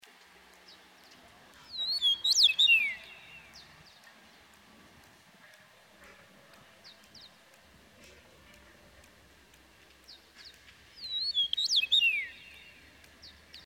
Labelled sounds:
Eastern Meadowlark (Sturnella magna)
- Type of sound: song
- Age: adult
- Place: Lago Sochagota, Paipa, Colombia
- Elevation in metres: 2500
- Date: 2021-01-13 09:23